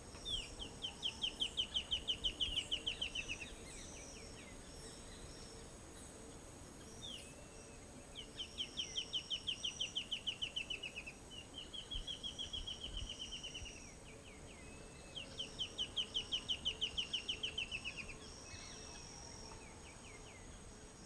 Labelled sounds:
Moustached Antwren (Myrmotherula ignota)